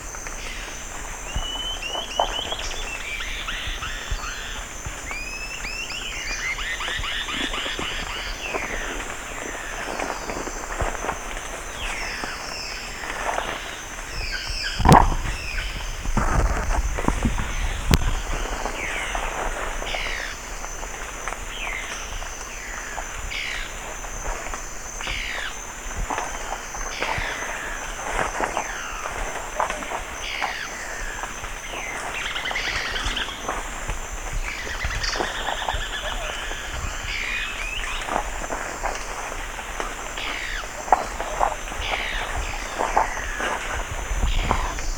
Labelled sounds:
Rufous-throated Antbird (Gymnopithys rufigula)
- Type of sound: song?
- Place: La Barquilla de Fresa Lodge, Las Claritas, Bolivar, Venezuela
- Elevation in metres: 150
- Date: 1994-07-12
- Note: Othern unidentified birds in background